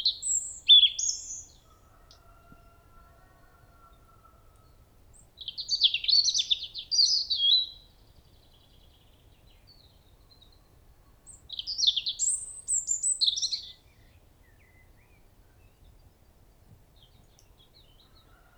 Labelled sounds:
European Robin (Erithacus rubecula)
- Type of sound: song